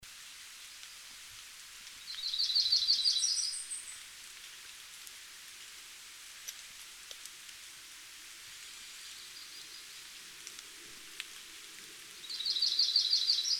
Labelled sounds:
Myrtle Warbler (Setophaga coronata)
- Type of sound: song
- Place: Great SWamp NWR, Morris County, New Jersey, United States
- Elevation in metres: 70
- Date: 2000-05-17 09:35